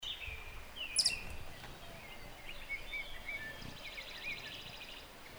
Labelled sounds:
Blue-throated Mountaingem (Lampornis clemenciae)
- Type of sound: call
- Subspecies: bessophilus
- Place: Portal, Arizona, United States
- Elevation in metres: 1400
- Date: 2009-05-23 05:21
- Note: doubled 'chase chirp' interaction call; 3rd recording at this location on this date